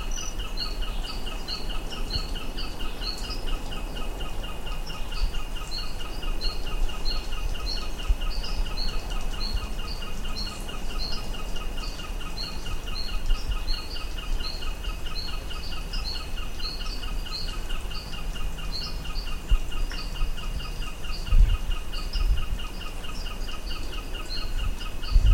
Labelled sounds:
El Oro Tapaculo (Scytalopus robbinsi)
- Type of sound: song